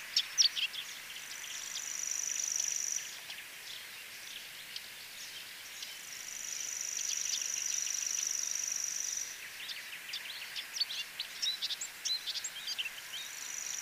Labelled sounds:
Common Grasshopper Warbler (Locustella naevia)
- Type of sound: song